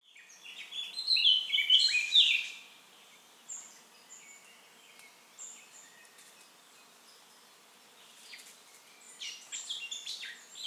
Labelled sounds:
Eurasian Blackcap (Sylvia atricapilla)
- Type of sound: song
- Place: Mazamet, Tarn, Occitanie, France
- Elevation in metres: 1100
- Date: 2021-06-13 07:05